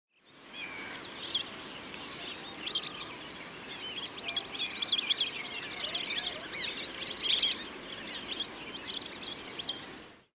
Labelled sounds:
Lesser Whistling Duck (Dendrocygna javanica)
- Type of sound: call
- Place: Tissamaharama area, Sri Lanka
- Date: 2016-03-25 16:00